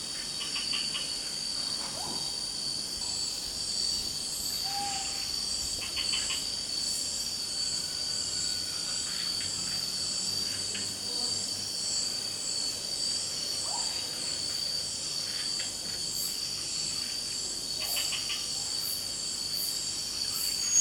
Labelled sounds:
Sunda Scops Owl (Otus lempiji)
- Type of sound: song
- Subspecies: lemurum
- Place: My Nature Resort, Sepilok, Malaysia
- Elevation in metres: 40
- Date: 2018-02-17 22:00
- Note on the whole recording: Sunda: uprising two-syllabic call Reddish: mournful call